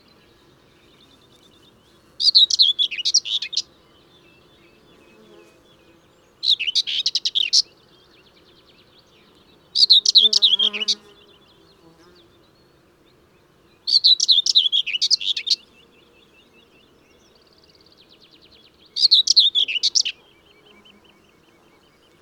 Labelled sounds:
Common Whitethroat (Curruca communis)
- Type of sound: song